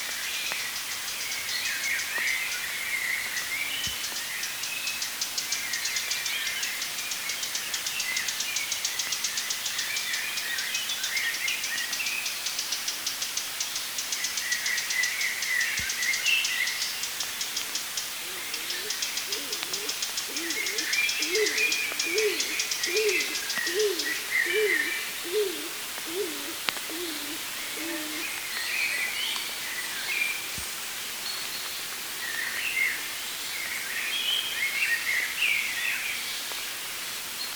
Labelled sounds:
Stock Dove (Columba oenas)
- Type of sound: song